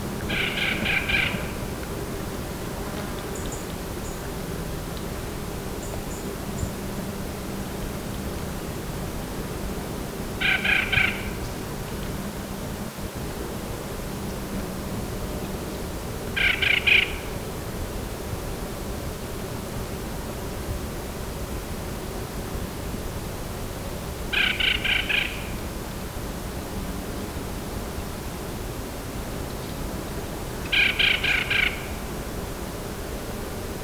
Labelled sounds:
White-breasted Nuthatch (Sitta carolinensis)
- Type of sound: call
- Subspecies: lagunae
- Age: adult
- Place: Martis Peak, United States
- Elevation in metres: 2600
- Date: 2022-10-04 10:30